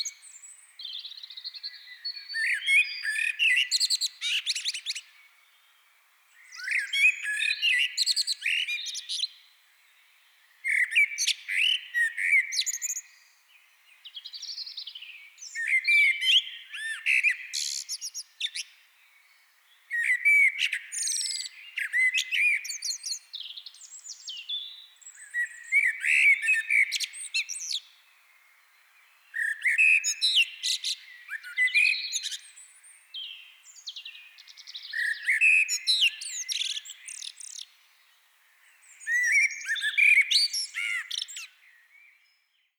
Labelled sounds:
Common Blackbird (Turdus merula)
- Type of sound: dawn song